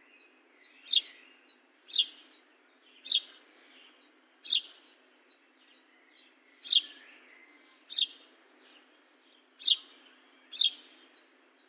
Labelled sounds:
House Sparrow (Passer domesticus)